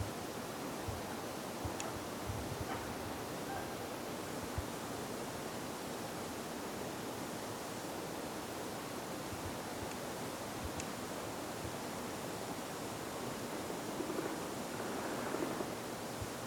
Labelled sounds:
Tawny-browed Owl (Pulsatrix koeniswaldiana)